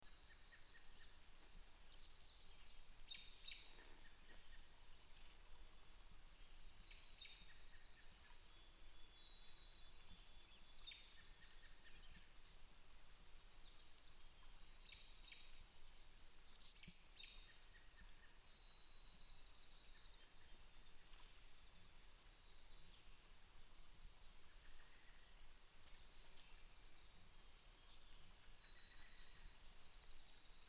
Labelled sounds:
Bay-breasted Warbler (Setophaga castanea)
- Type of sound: song
- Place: Moose Brook, Coos Co., New Hampshire, United States
- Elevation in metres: 640
- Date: 2011-05-26 11:00
- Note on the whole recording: natural vocalization; song from a bird perched near the top of a tall spruce tree